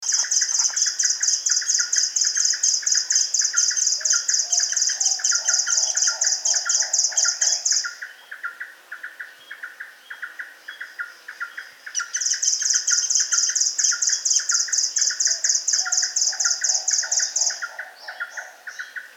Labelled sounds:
Chapin's Apalis (Apalis chapini)
- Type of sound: song
- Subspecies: chapini
- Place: Ukaguru Mts., Tanzania
- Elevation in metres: 1900
- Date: 2017-10-14 09:30